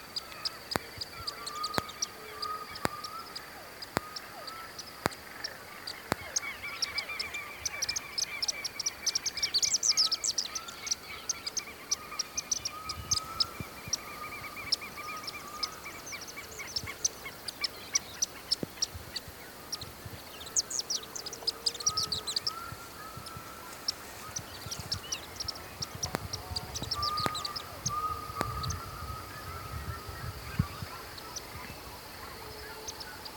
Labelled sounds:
Sick's Swift (Chaetura meridionalis)
- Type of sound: call